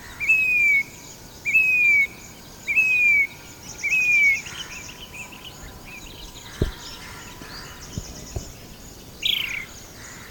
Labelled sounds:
Grey-bellied Cuckoo (Cacomantis passerinus)